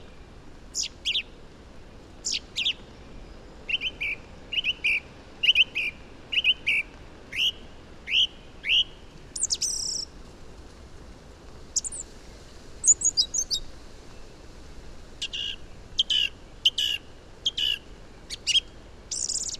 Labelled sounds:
Song Thrush (Turdus philomelos)
- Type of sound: song